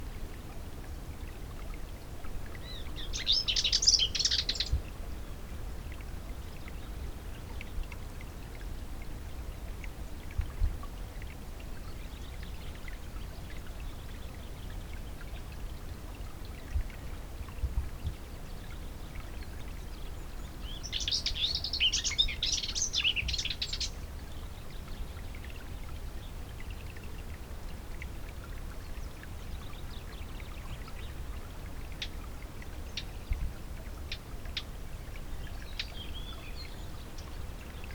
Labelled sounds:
Eastern Subalpine Warbler (Curruca cantillans)
- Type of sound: call, song
- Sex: male
- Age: adult
- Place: Cachopo, Tavira, Faro, Portugal
- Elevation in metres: 420
- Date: 2020-04-24 09:00